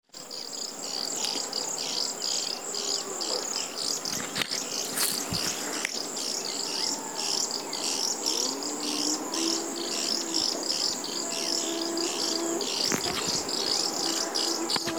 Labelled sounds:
White-crested Helmetshrike (Prionops plumatus)
- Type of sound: call
- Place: Kibungo area, Rwanda
- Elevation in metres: 1600
- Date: 2010-08-21 14:00